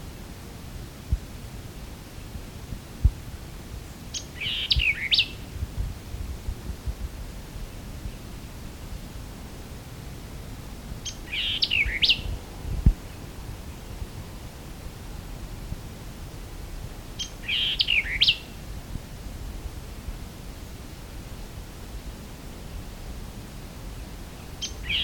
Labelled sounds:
White-eyed Vireo (Vireo griseus)
- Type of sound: song